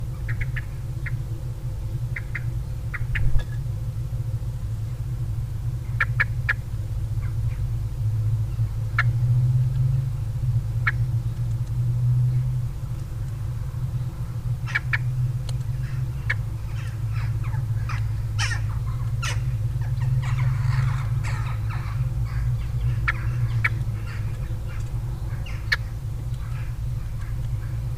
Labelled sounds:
Common Blackbird (Turdus merula)
- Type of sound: call
- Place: Roosendaal, Roosendaal, Noord-Brabant, Netherlands
- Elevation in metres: 10
- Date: 2020-11-15 08:10